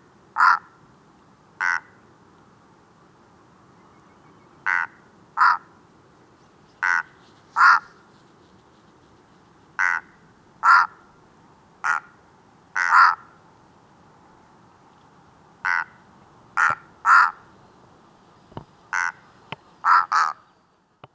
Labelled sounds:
Red-throated Loon (Gavia stellata)